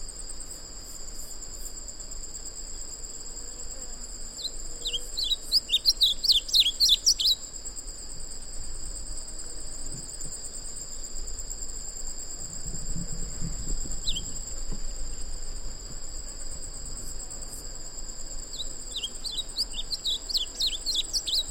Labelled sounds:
Varied Bunting (Passerina versicolor)
- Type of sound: song